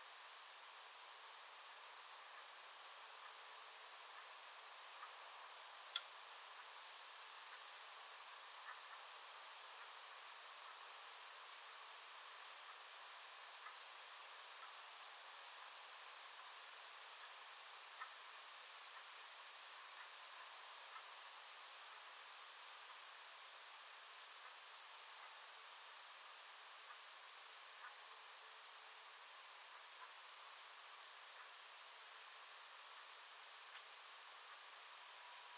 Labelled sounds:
Brant Goose (Branta bernicla)
- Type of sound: nocturnal flight call